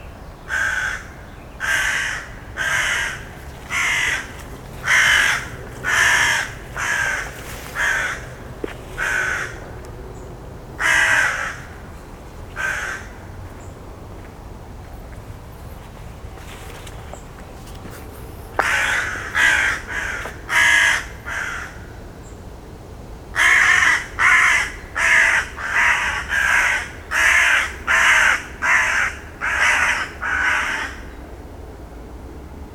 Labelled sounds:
Hooded Crow (Corvus cornix)
- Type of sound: alarm call